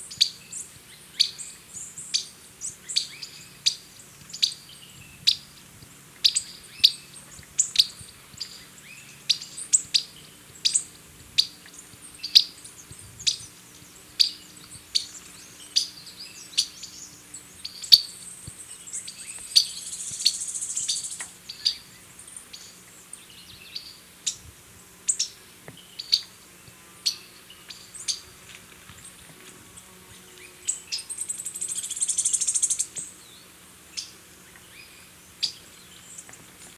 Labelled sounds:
Streaked Tuftedcheek (Pseudocolaptes boissonneautii)